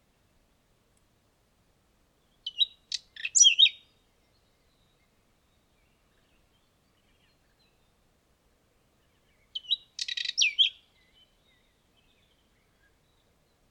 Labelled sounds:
Whinchat (Saxicola rubetra)
- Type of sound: song